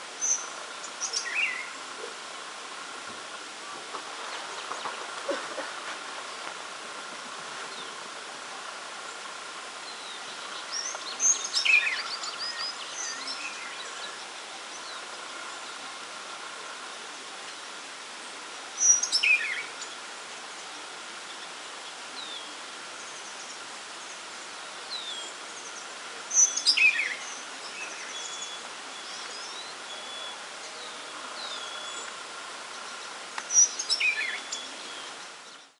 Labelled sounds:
Buff-throated Saltator (Saltator maximus)
- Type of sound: song